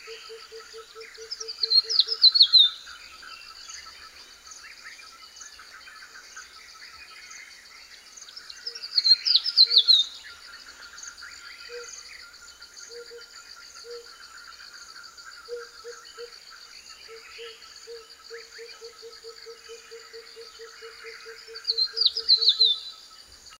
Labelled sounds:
Green Crombec (Sylvietta virens)
- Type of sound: song